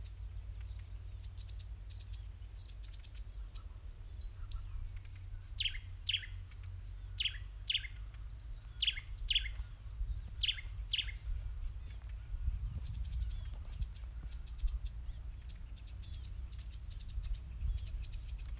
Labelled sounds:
Cabanis's Wren (Cantorchilus modestus)
- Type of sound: call, song
- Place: Sima de las Cotorras, Ocozocoautla de Espinosa, Chiapas, Mexico
- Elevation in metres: 850
- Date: 2017-10-30 07:00